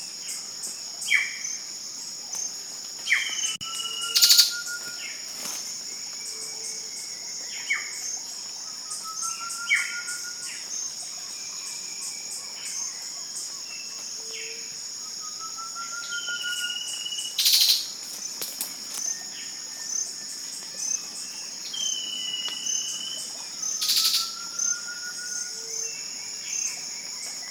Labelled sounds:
Red-billed Scythebill (Campylorhamphus trochilirostris)